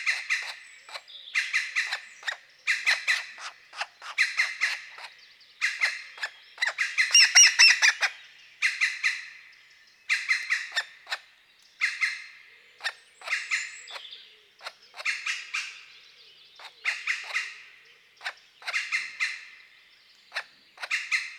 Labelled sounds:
European Green Woodpecker (Picus viridis)